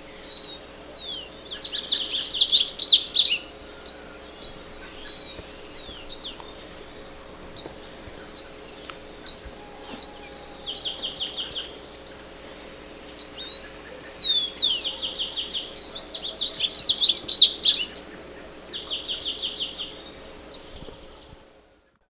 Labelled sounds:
Goldman's Warbler (Setophaga goldmani)
- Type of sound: song